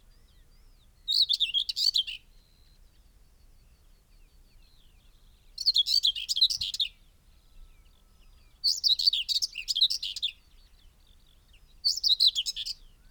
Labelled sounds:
Common Whitethroat (Curruca communis)
- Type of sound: song